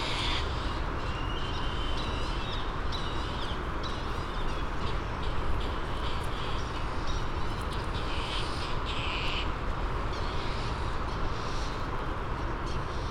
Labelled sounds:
Bonin Petrel (Pterodroma hypoleuca)